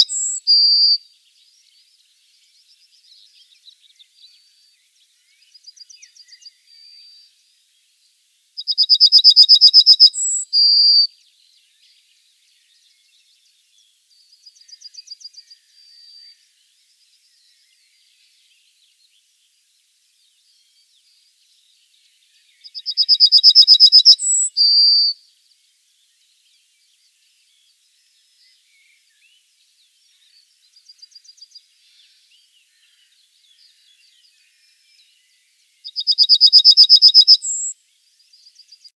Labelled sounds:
Yellowhammer (Emberiza citrinella)
- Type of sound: song